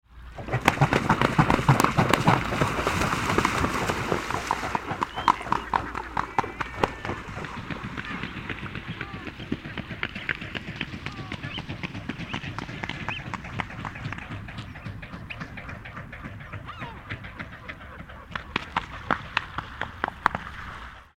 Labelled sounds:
Mute Swan (Cygnus olor)
- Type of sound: aggression towards other swans, wingbeats and foot flapping on water
- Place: Matsalu National Park, Lihula Parish, Lääne County, Estonia
- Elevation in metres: 0
- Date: 2014-05-09 07:00